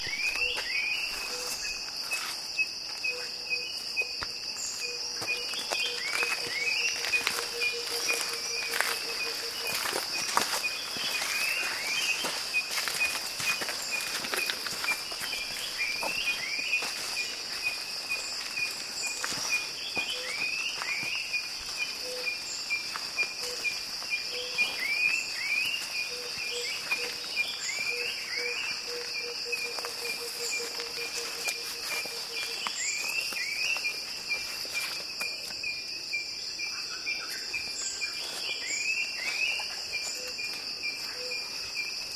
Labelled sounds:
Honeyguide Greenbul (Baeopogon indicator)
- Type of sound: call
- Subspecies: leucurus
- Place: Kakum NP (walkway), Ghana
- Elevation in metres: 220
- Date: 2017-11-24 06:10